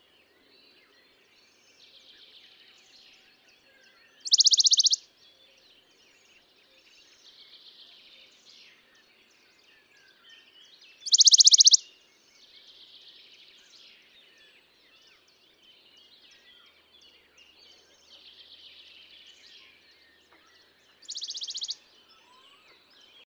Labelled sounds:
Western Bonelli's Warbler (Phylloscopus bonelli)
- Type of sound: song